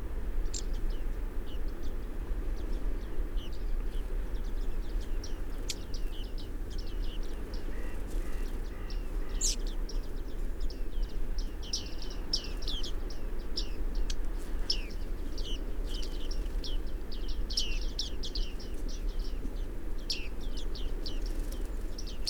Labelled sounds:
Bearded Reedling (Panurus biarmicus)
- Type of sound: call